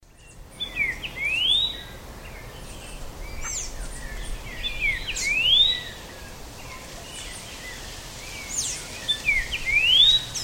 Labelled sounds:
Cinnamon-bellied Saltator (Saltator grandis)
- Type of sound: song
- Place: Villa Serena, Ticuantepe, Managua, Nicaragua
- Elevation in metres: 260
- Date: 2015-06-15 08:00
- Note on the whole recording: Wooded garden